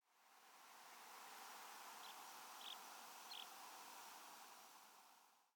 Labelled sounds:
Curlew Sandpiper (Calidris ferruginea)
- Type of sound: nocturnal flight call
- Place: Panazol, Haute-Vienne, Nouvelle-Aquitaine, France
- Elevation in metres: 300
- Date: 2022-08-02 07:47